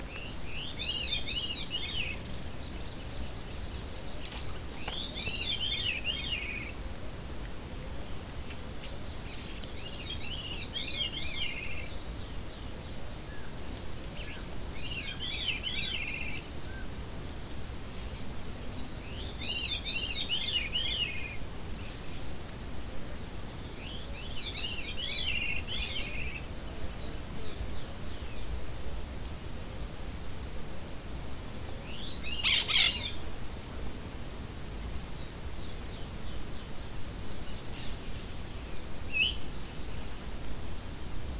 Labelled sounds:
Veery (Catharus fuscescens)
- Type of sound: call, song
- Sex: male
- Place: Botumirim, Minas Gerais, Brazil
- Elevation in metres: 850
- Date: 2021-02-01 07:00
- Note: The bird was heared at first far from me 50 m. It was in a capony of cerrado, transition to caatinga near a vereda. A unique habitat! Aparently is a juvenile